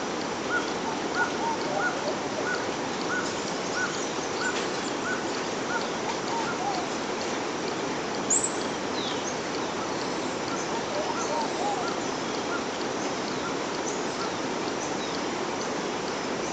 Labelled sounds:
Crimson-rumped Toucanet (Aulacorhynchus haematopygus)
- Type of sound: song